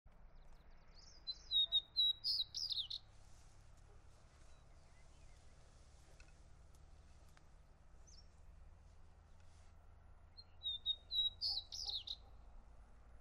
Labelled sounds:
White-bellied Redstart (Luscinia phaenicuroides)
- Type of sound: song
- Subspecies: ichangensis
- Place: Ganggongling Pass, Jiuzhaigou-Songpan highway, Sichuan, China
- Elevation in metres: 3600
- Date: 2016-05-25 08:00
- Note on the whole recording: First-year male